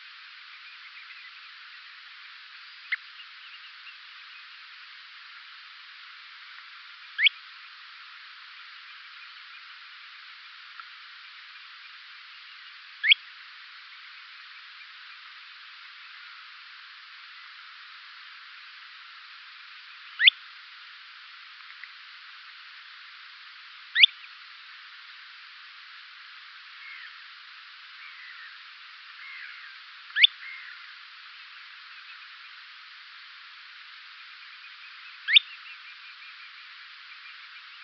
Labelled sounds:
Kentish Plover (Charadrius alexandrinus)
- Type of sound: call